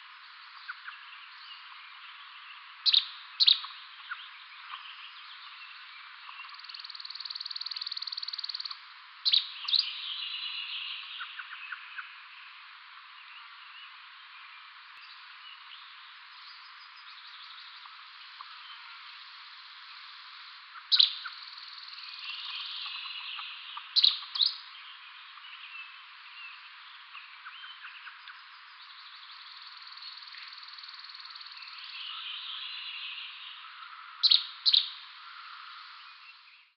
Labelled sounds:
American Grey Flycatcher (Empidonax wrightii)
- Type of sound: song